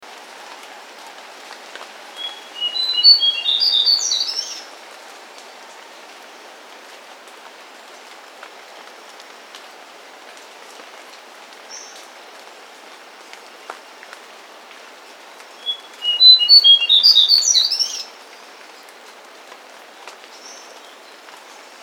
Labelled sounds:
Lesser Shortwing (Brachypteryx leucophris)
- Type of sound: song
- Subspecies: nipalensis
- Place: Mishmi Hills, nr Tawarigaon (1), Arunachal Pradesh, India
- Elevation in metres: 900
- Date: 2013-04-12 12:25
- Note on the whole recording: Two cuts joined together - the time between individual song phrases can be several minutes